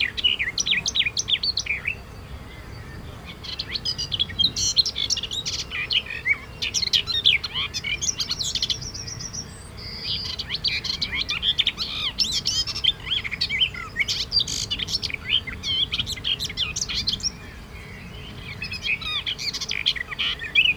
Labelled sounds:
Garden Warbler (Sylvia borin)